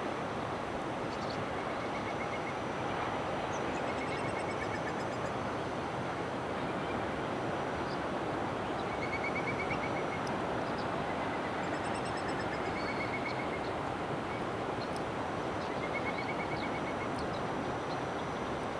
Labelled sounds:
Eurasian Whimbrel (Numenius phaeopus)